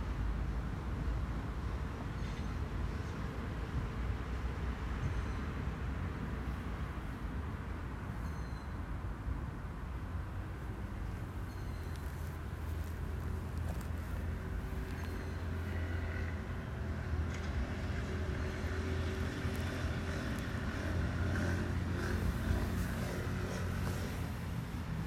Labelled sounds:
Long-eared Owl (Asio otus)
- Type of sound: begging call